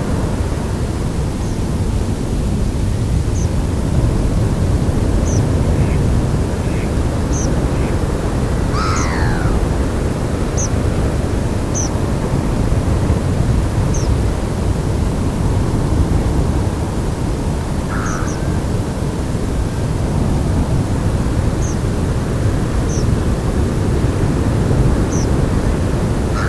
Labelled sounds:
Tree Pipit (Anthus trivialis)
- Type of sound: flight call